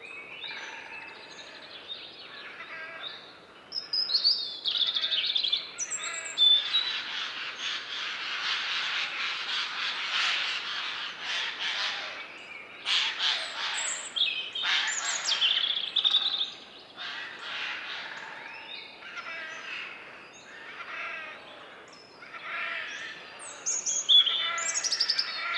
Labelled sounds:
Eurasian Jay (Garrulus glandarius)
- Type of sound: call